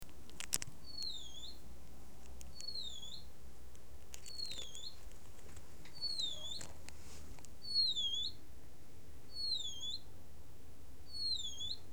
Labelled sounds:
Band-winged Nightjar (Systellura longirostris)
- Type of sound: song
- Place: Porto Alegre, RS, Brazil
- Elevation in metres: 10
- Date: 2006-11-16 22:40